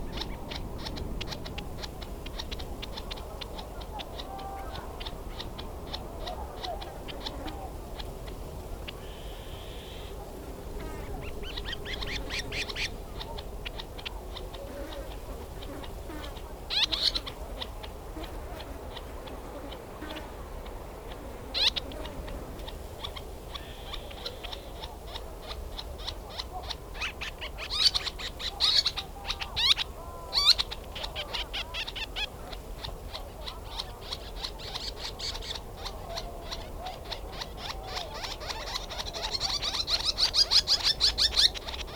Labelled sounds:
Scissor-tailed Kite (Chelictinia riocourii)